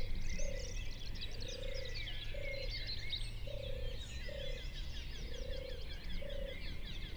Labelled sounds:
European Turtle Dove (Streptopelia turtur)
- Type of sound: song
- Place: VIELSALM Route de Saint-Vith (near Vielsalm), Luxembourg, Région Wallonne, Belgium
- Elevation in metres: 360
- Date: 2023-05-09 08:30